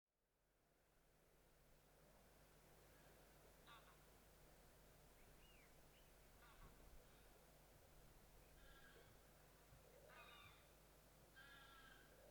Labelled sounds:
Greylag Goose (Anser anser)
- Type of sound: nocturnal flight call
- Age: adult
- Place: Rùm, Highland Council, Scotland, United Kingdom
- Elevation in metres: 10
- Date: 2022-03-06 00:29
- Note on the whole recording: grey seal